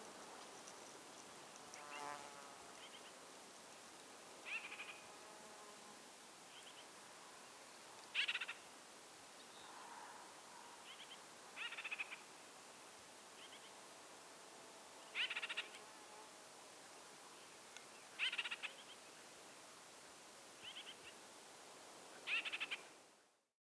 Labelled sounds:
White-winged Grosbeak (Mycerobas carnipes)
- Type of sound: call